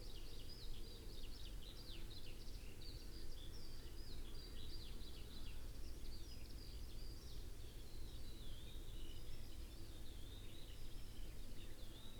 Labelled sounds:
Eurasian Skylark (Alauda arvensis)
- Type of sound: song